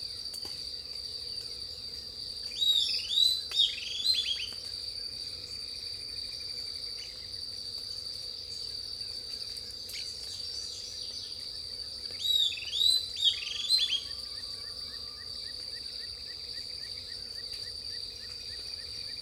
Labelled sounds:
Southern Antpipit (Corythopis delalandi)
- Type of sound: song